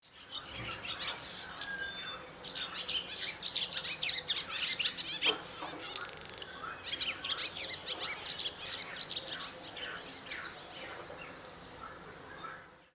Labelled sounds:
Barn Swallow (Hirundo rustica)
- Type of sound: song
- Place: Fontvieille, Bouches-du-Rhône, Provence-Alpes-Côte d'Azur, France
- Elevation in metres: 20
- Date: 2020-06-21 08:00
- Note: first seconds with Serinus serinus